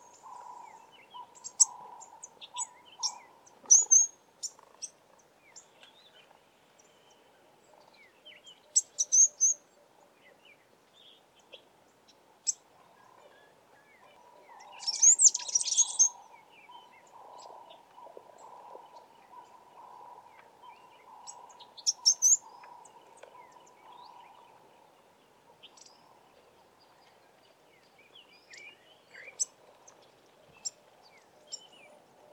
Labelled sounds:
Southern Double-collared Sunbird (Cinnyris chalybeus)
- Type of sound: song